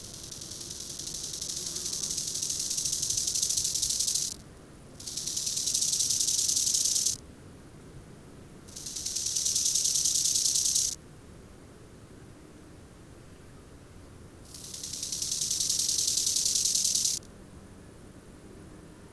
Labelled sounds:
Chorthippus biguttulus
- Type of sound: calling song
- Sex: male
- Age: adult
- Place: Eijs, Railway verge Eijs, Netherlands
- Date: 1992-08-16
- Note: op 0.00(4x)